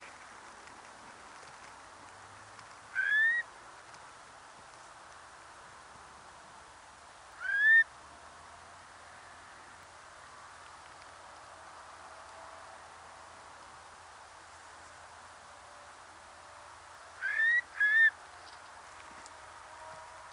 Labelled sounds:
Eurasian Curlew (Numenius arquata)
- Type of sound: flight call
- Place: Hochfläche östlich Hochdorf an der Enz bei Ludwigsburg, Baden-Württemberg, Germany
- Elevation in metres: 340
- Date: 2014-09-08 09:30
- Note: Single bird searching for a place to rest